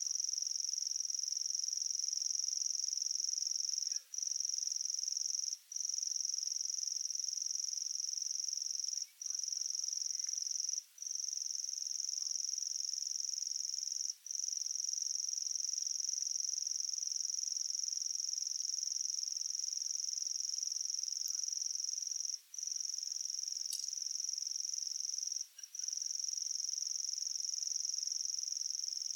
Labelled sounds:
Common Grasshopper Warbler (Locustella naevia)
- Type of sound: song